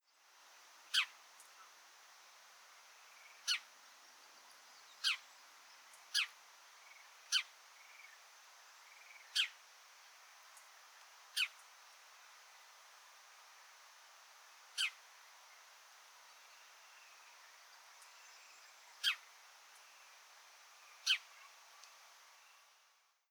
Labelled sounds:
House Sparrow (Passer domesticus)
- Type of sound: call
- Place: Wetteraukreis (near Reichelsheim (Wetterau)), Darmstadt, Hessen, Germany
- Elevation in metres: 120
- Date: 2020-05-10 16:30